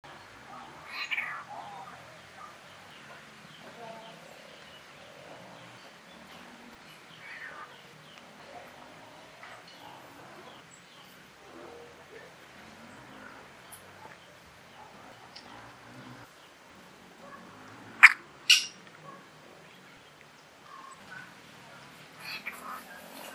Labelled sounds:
Squirrel Cuckoo (Piaya cayana)
- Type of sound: alarm call
- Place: Reserva do Setor Sítio de Recreio Caraíbas-Goiânia, Goiás, Brazil
- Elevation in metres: 750
- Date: 2018-01-26 16:31